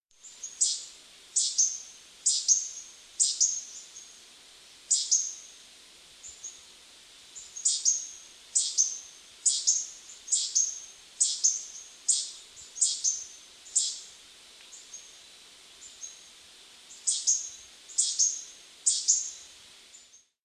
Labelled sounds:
Lesser Violetear (Colibri cyanotus)
- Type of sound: song
- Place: Manu Andean Slope, Cuzco, Peru
- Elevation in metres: 1000
- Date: 2009-07-20 10:00
- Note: ID certainty 100%. (Archiv. tape 541 side A track 168 seq. A)